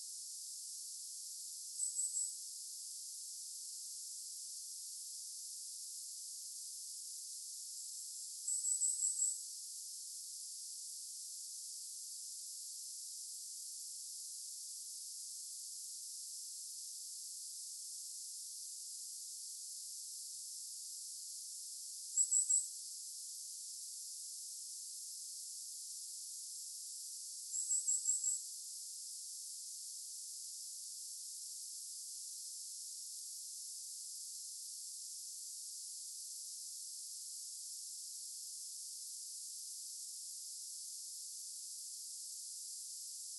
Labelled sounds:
Goldcrest (Regulus regulus)